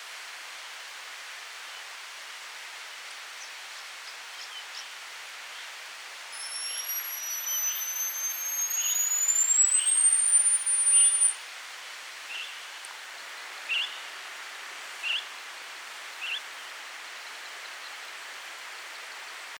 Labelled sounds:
Barred Fruiteater (Pipreola arcuata)